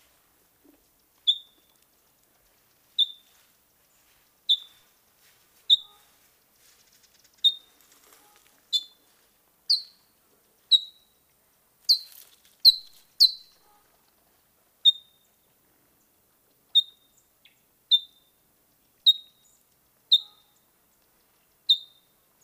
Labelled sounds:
Abert's Towhee (Melozone aberti)
- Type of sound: call